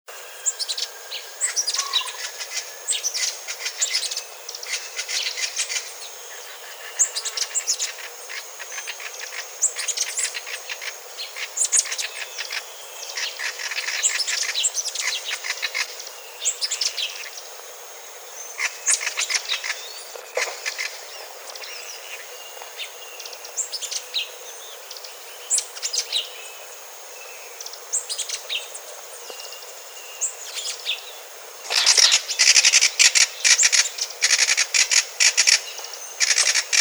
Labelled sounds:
Band-backed Wren (Campylorhynchus zonatus)
- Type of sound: call, song
- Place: 17km NW Pedro Vicente Maldonado, Pichincha, Ecuador
- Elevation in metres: 370
- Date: 1997-07-16 08:30
- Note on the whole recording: Calling about 20m up at edge of field and second growth